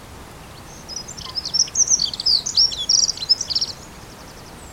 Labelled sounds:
Dunnock (Prunella modularis)
- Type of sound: song
- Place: Vila Pouca de Aguiar, Vila Real, Portugal
- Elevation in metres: 650
- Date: 2017-02-24 18:00